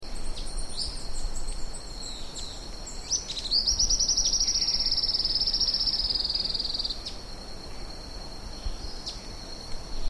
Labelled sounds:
Grey Elaenia (Myiopagis caniceps)
- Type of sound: song
- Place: RPPN Rio das Lontras, Águas Mornas, Santa Catarina, Brazil
- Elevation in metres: 500
- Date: 2009-02-06